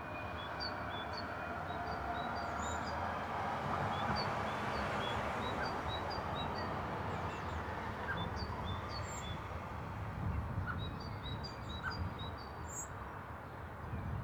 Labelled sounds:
Common Blackbird (Turdus merula)